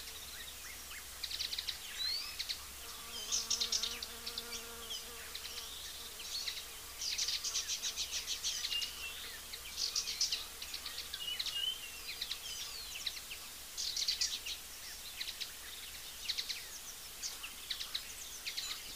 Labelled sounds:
Common Linnet (Linaria cannabina)